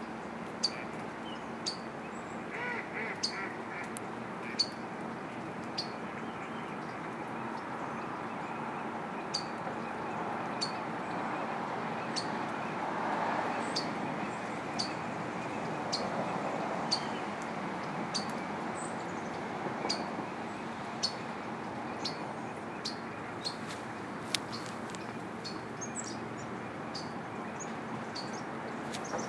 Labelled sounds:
Northern Waterthrush (Parkesia noveboracensis)
- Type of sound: call